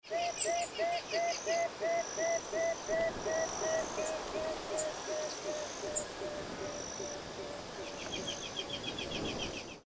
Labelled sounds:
Chestnut-headed Flufftail (Sarothrura lugens)
- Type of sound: call
- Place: Mutinondo Wilderness area, Northern Province, Zambia
- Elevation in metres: 1500
- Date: 2023-10-21
- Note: started recording mid-session; flushed first then used playback. Surprisingly low volume calls